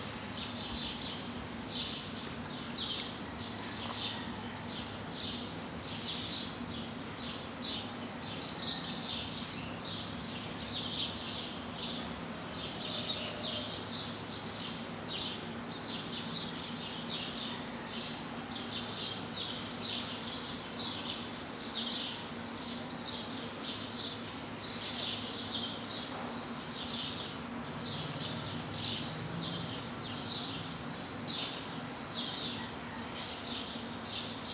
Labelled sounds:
Bananaquit (Coereba flaveola)